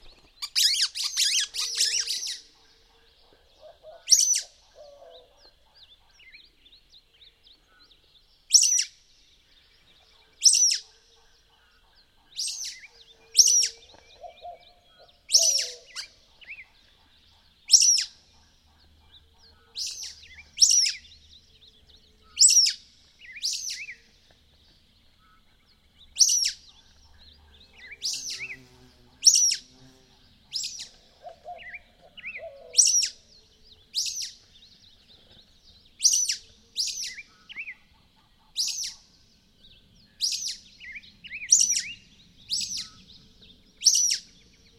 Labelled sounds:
Sulphur-bellied Flycatcher (Myiodynastes luteiventris)